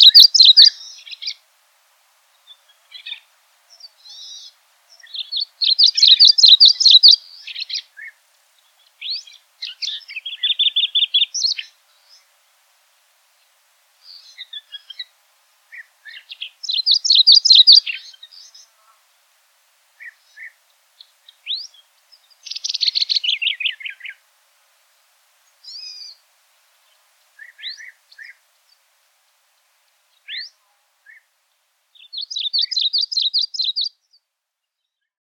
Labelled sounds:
Yellow-bellied Eremomela (Eremomela icteropygialis)
- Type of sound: song